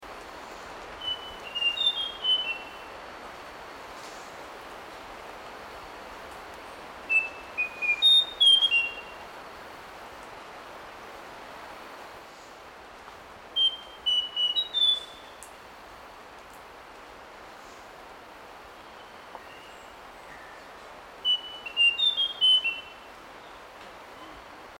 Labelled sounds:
Lesser Ground Robin (Amalocichla incerta)
- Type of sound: song
- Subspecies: brevicauda
- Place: "Ambua Lodge" area, Southern Highlands Province, Papua New Guinea
- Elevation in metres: 2080
- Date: 1996-08-11 17:30